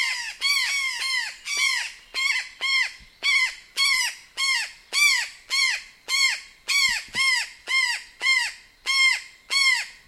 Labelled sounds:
Brown Jay (Psilorhinus morio)
- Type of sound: call